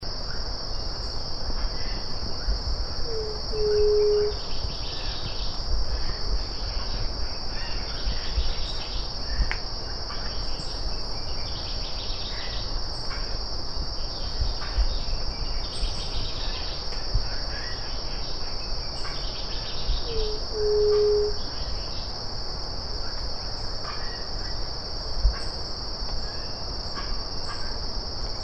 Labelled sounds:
White-tipped Dove (Leptotila verreauxi)
- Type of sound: song
- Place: Entre Rios, Paraiso del Tordo, Tarija, Bolivia
- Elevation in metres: 1150
- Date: 2005-02-25 7:00